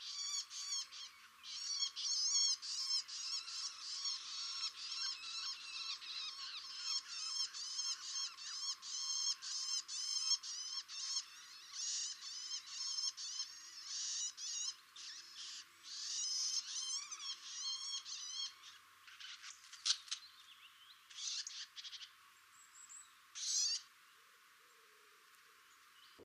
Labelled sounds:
Red-backed Shrike (Lanius collurio)
- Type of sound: call